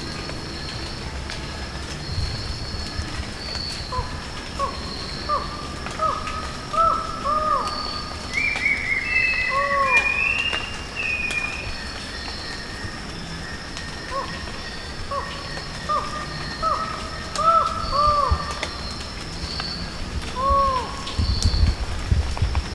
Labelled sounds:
Collared Forest Falcon (Micrastur semitorquatus)
- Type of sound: song